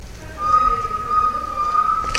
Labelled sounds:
Undulated Tinamou (Crypturellus undulatus)
- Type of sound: call
- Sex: male
- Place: Setor Samambaia, mata seca, perto da UFG-Agronomia, Goiânia-Goiás, Brazil
- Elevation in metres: 750
- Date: 2013-12-15 19:00
- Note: Ave após se alimentar no comedouro , tomar água num bebedouro na borda da mata alta se adentrou devagar e se pois a vocalizar. Início da noite